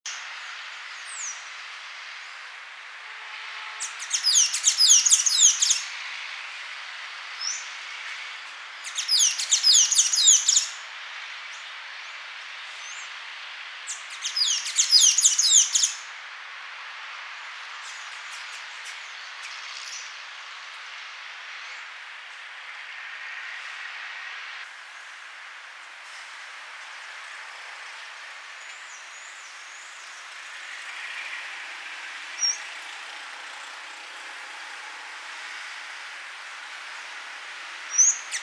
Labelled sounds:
Sayaca Tanager (Thraupis sayaca)
- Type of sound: call, song
- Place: Equipetrol, Santa Cruz de la Sierra, Andrés Ibáñez Province, Santa Cruz, Bolivia
- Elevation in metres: 420
- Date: 2012-09-04 06:30
- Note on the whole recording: Natural dawn song from a bird perching in and around the second floor of the hotel. Traffic noise reduced with filtering, but still obvious